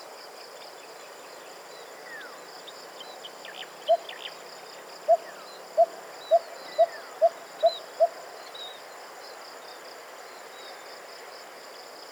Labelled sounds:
Lesser Coucal (Centropus bengalensis)
- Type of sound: song
- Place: Rear View Lake (near Santa Rosa), Laguna, Calabarzon, Philippines
- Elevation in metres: 100
- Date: 2023-06-26 06:30